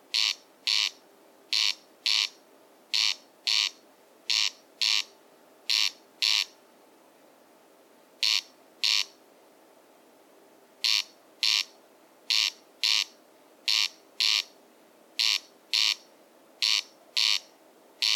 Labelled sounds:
Corn Crake (Crex crex)
- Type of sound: song